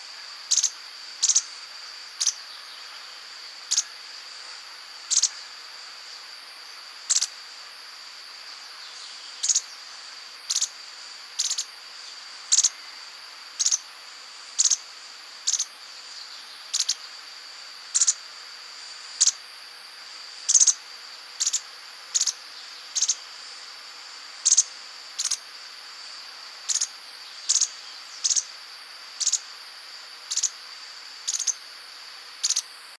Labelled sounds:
Olive Spinetail (Cranioleuca obsoleta)
- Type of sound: call